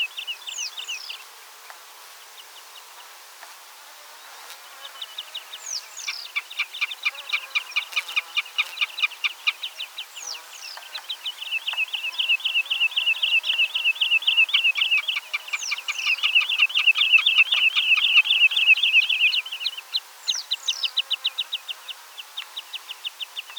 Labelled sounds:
Wood Sandpiper (Tringa glareola)
- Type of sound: song